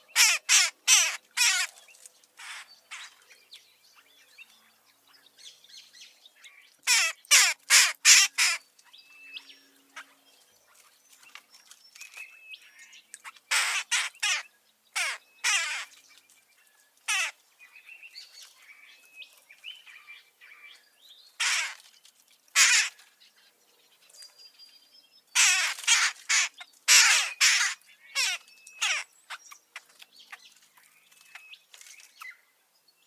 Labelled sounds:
White-browed Babbler (Pomatostomus superciliosus)
- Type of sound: alarm call